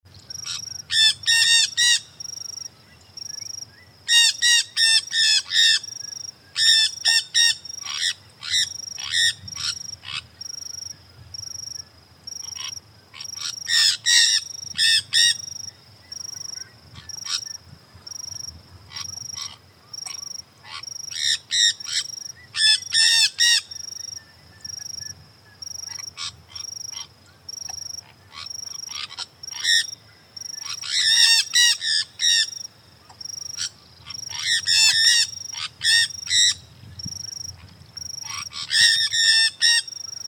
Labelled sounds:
Golden-capped Parakeet (Aratinga auricapillus)
- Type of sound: call
- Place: Patrocínio, Minas Gerais State, Brazil
- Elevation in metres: 950
- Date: 2009-05-26 09:30